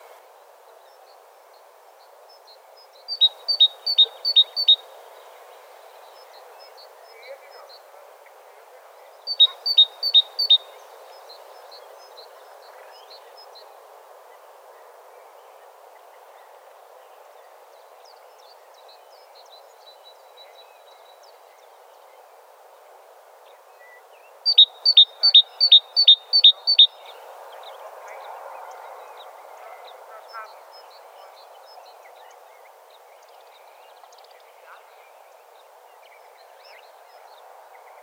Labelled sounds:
Great Tit (Parus major)
- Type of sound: song
- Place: Augsburg, Siebentischwald, near Preßmarsches Gut, Germany
- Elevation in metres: 500
- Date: 2016-04-20 10:00